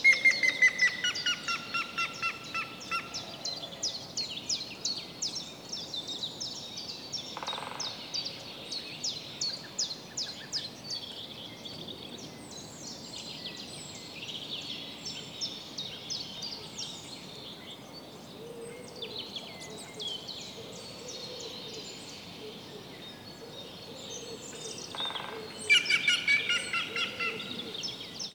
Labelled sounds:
Grey-headed Woodpecker (Picus canus)